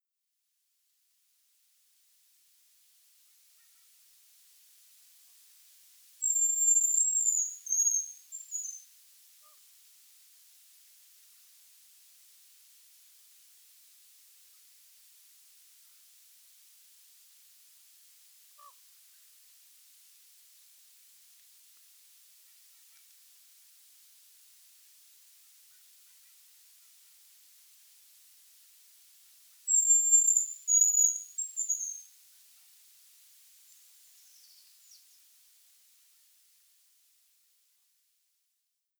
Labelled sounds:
Hazel Grouse (Tetrastes bonasia)
- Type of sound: song
- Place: Vetepere, Järva Parish, Järva maakond, Estonia
- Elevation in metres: 80
- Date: 2019-03-27 10:00